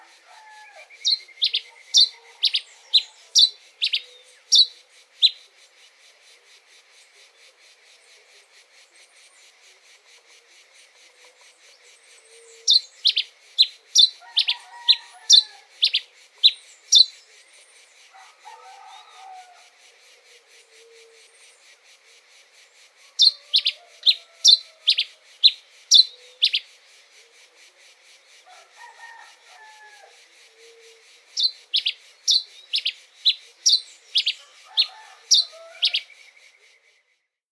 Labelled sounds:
Grey Pileated Finch (Coryphospingus pileatus)
- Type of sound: song
- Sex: male
- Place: Mana Dulce, Cundinamarca, Colombia
- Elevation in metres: 380
- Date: 2020-03-22 09:00